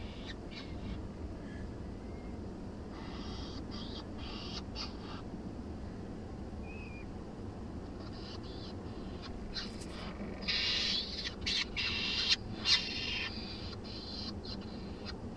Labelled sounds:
Wedge-rumped Storm Petrel (Hydrobates tethys)